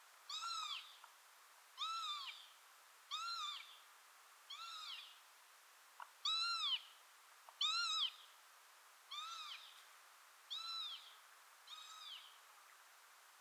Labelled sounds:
Northern Lapwing (Vanellus vanellus)
- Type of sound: call
- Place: Riserva naturale orientata Oasi Faunistica di Vendicari, Provincia di Siracusa, Sicilia, Italy
- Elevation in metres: 0
- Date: 2022-01-06 18:30
- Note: in the night